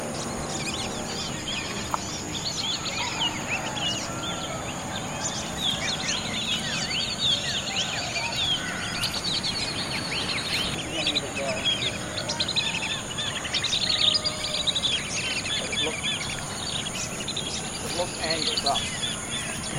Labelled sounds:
Wandering Whistling Duck (Dendrocygna arcuata)
- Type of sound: call
- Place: Tempasuk paddyfields, Kota Belud, Sabah, Borneo, Malaysia
- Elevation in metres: 10
- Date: 2013-08-13 10:00